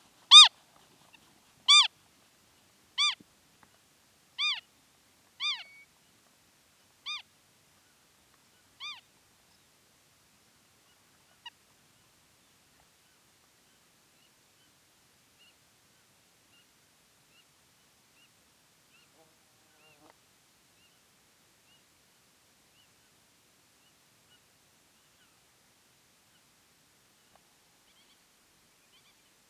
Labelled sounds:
Black-tailed Godwit (Limosa limosa)
- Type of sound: alarm call, call, flight call
- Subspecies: islandica
- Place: Eastern Region, Iceland
- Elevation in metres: 440
- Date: 2018-08-02 09:00